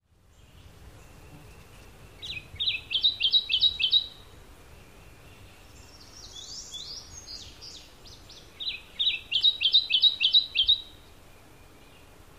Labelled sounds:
Kentucky Warbler (Geothlypis formosa)
- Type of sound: song
- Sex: male
- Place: Kinlock, Bankhead National Forest, Lawrence County, Alabama, United States
- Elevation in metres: 300
- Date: 2019-06-03 08:30
- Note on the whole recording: Singing male Kentucky Warbler near the ground in mixed forest near road. Recording slightly amplified. A couple of artifacts {microphone bumps} were removed